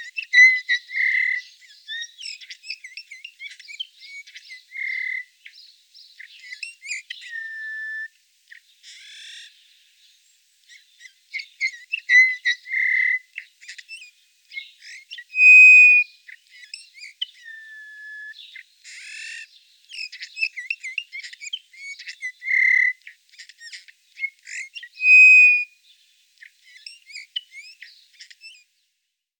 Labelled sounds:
Eurasian Bullfinch (Pyrrhula pyrrhula)